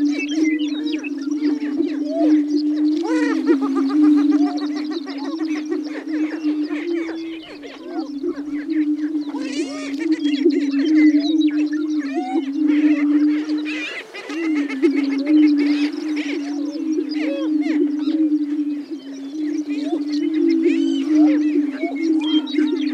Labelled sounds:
Greater Prairie Chicken (Tympanuchus cupido)
- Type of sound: call